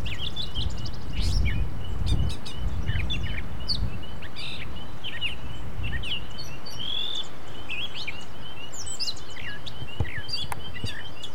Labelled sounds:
Grey Catbird (Dumetella carolinensis)
- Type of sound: song